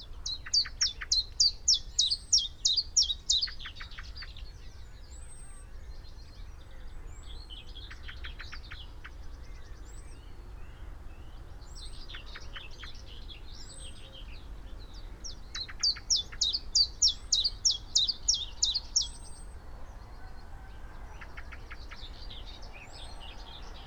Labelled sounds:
Common Chiffchaff (Phylloscopus collybita)